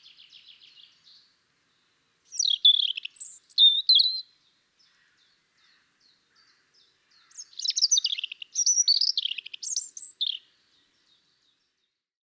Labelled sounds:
European Robin (Erithacus rubecula)
- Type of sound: song